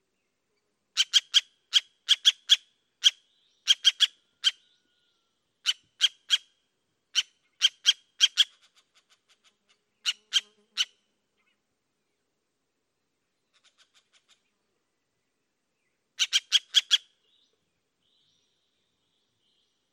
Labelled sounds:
White-tailed Jay (Cyanocorax mystacalis)
- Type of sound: call